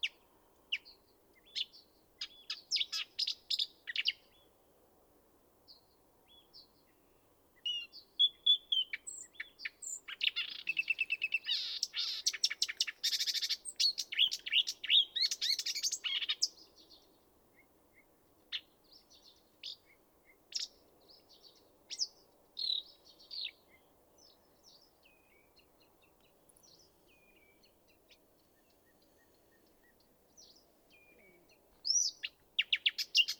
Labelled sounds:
Marsh Warbler (Acrocephalus palustris)
- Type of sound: song